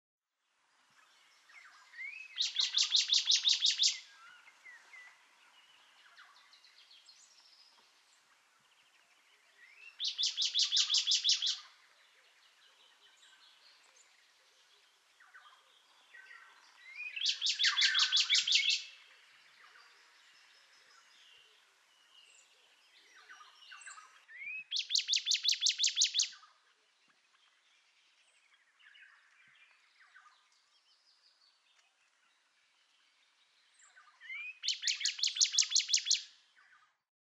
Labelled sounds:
Cinnamon Bracken Warbler (Bradypterus cinnamomeus)
- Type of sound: song
- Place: Harenna Forest, Ethiopia
- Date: 2015-12-12 8:00